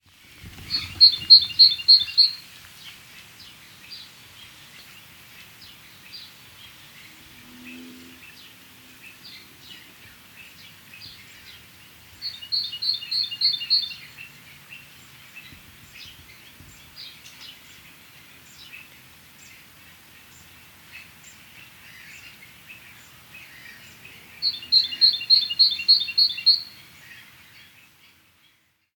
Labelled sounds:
Great Tit (Parus major)
- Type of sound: song
- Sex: male
- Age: adult
- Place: Pla de Mallorca (near Can Picafort), Illes Balears, Illes Balears, Spain
- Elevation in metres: 10
- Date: 2024-04-07 11:00